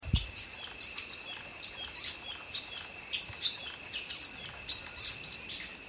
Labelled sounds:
Long-tailed Sabrewing (Pampa excellens)
- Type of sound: song
- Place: Catemaco, Veracruz, Mexico
- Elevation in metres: 420
- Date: 2017-04-13 14:51
- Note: Same bird as XC411907